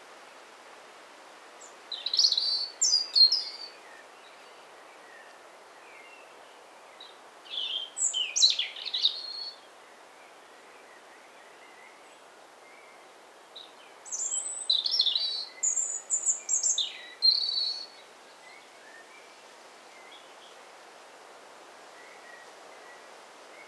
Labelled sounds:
European Robin (Erithacus rubecula)
- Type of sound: song